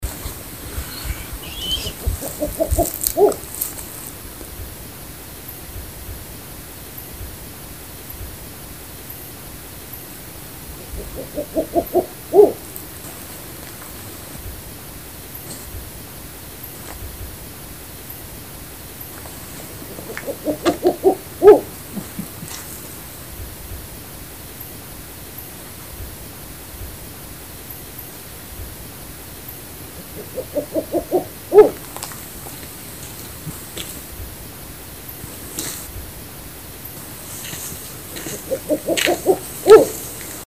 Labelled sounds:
Black-banded Owl (Strix huhula)
- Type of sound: song
- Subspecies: huhula
- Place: San Francisco, Valle Grande, Jujuy., Argentina
- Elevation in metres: 1500
- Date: 2023-08-29 20:30